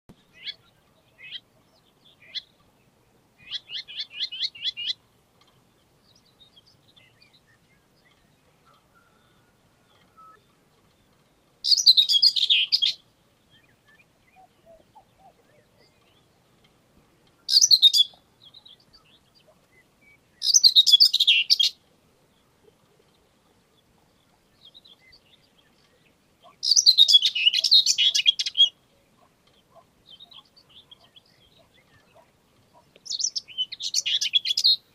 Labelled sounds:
Common Whitethroat (Curruca communis)
- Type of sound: call, song
- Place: Oder-Spree (near Tauche), Brandenburg, Germany
- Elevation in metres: 60
- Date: 2016-05-07 06:55